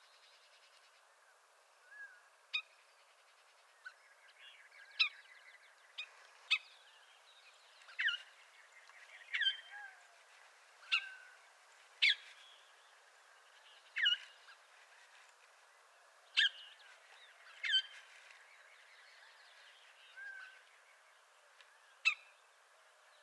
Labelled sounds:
Bullock's Oriole (Icterus bullockii)
- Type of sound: dawn calling